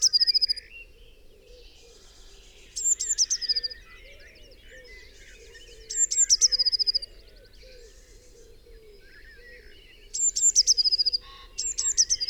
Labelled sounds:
Eurasian Blue Tit (Cyanistes caeruleus)
- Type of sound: call
- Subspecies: obscurus
- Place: Ryedale District (near West Lutton), North Yorkshire, England, United Kingdom
- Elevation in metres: 100
- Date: 2018-05-06 05:56